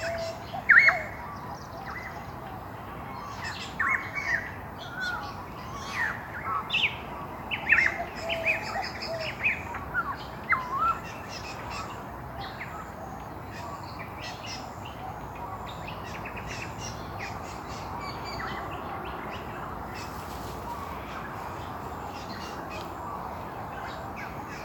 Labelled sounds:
Little Friarbird (Philemon citreogularis)
- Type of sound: song